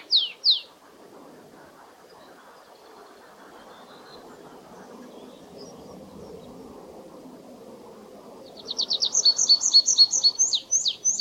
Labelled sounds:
Semicollared Flycatcher (Ficedula semitorquata)
- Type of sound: song